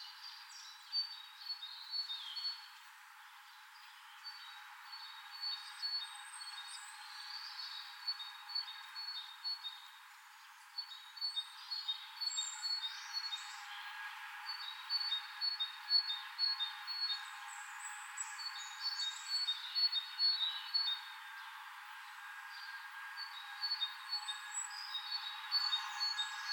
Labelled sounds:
Great Tit (Parus major)
- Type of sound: call